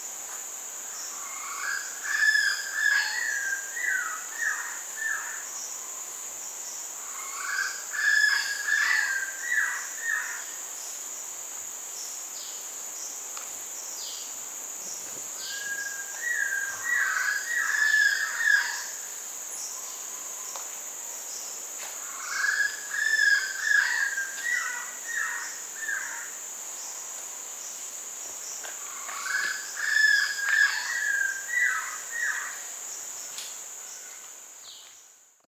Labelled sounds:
Stork-billed Kingfisher (Pelargopsis capensis)
- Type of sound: song